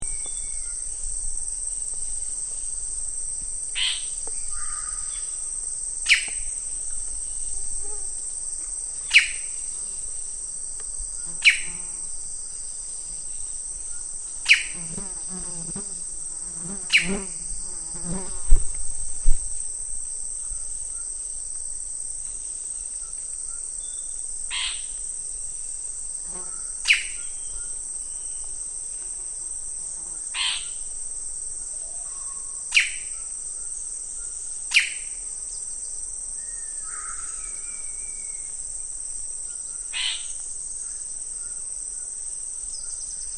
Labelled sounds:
White-lined Antbird (Myrmoborus lophotes)
- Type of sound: call
- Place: Manu Learning Center, Madre de Dios, Peru
- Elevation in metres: 500
- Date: 2011-06-22 16:04
- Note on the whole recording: Incessant calling in this extended cut - scolds and sharp barks from a very close bird in dense understory